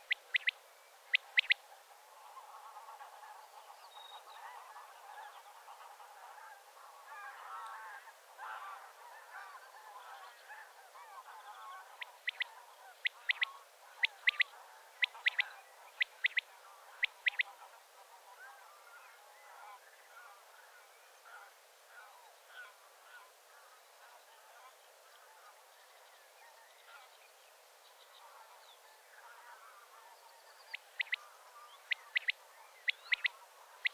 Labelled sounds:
Common Quail (Coturnix coturnix)
- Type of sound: song